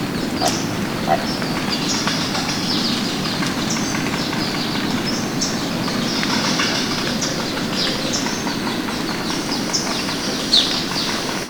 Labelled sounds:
Arctic Warbler (Phylloscopus borealis)
- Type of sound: call